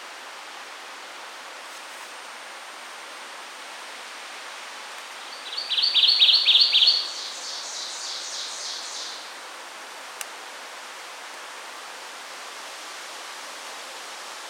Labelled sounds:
Kentucky Warbler (Geothlypis formosa)
- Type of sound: song